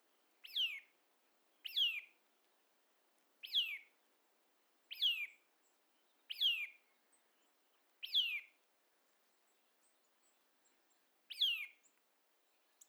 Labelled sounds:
Eurasian Nuthatch (Sitta europaea)
- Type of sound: call, drumming, song
- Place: Underhill Farm, Peak National Park, Staffordshire, England, United Kingdom
- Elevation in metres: 340
- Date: 2018-04-08 12:00
- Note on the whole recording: calling from Beech copse around 15m high